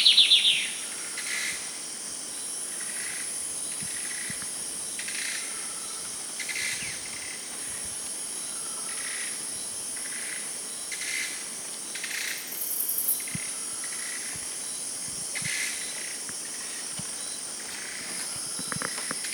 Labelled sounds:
Yellow-crowned Elaenia (Myiopagis flavivertex)